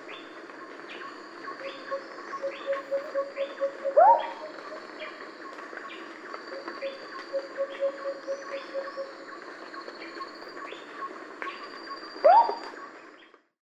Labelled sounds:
Sunda Scops Owl (Otus lempiji)
- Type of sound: song